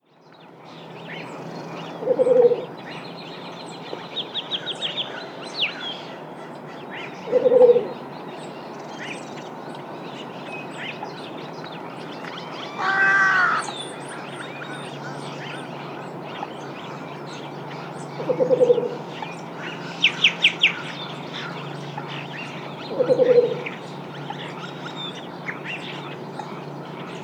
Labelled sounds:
Least Bittern (Ixobrychus exilis)
- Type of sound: song
- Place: Oceano Campground (near Oceano), San Luis Obispo County, California, United States
- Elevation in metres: 0
- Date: 2021-06-13 6:15